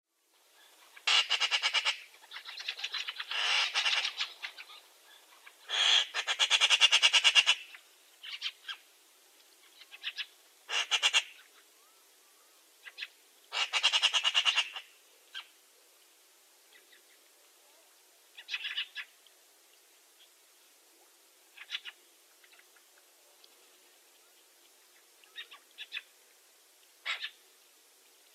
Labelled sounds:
Eurasian Magpie (Pica pica)
- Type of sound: call
- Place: Metsküla rand, Lääneranna vald, Lääne maakond, Estonia
- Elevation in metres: 0
- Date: 2017-12-04 12:47
- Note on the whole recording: Recorded from webcam Metsküla, Lihula vald, Laane, Estonia